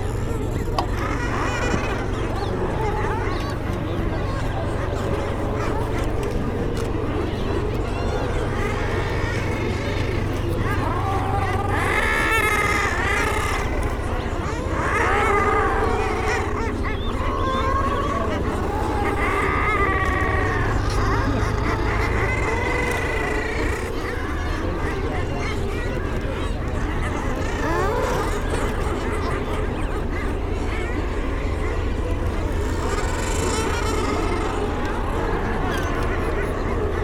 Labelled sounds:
Common Murre (Uria aalge)